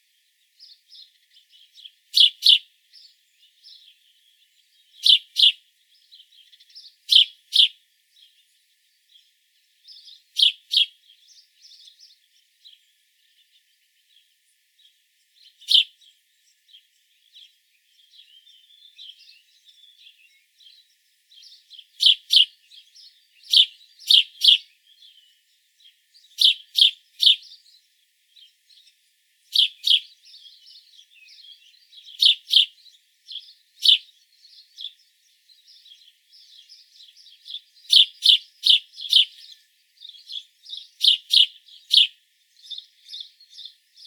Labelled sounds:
House Sparrow (Passer domesticus)